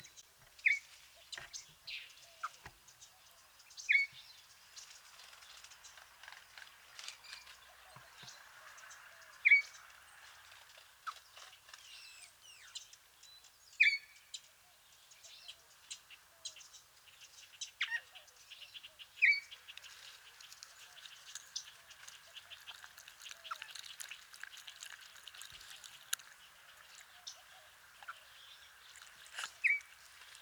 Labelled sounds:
Blue Mockingbird (Melanotis caerulescens)
- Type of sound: call, imitation, mimicry/imitation
- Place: Santo Tomás Mazaltepec, San Andrés Zautla, Oaxaca, Mexico
- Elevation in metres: 1700
- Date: 2022-01-06 08:00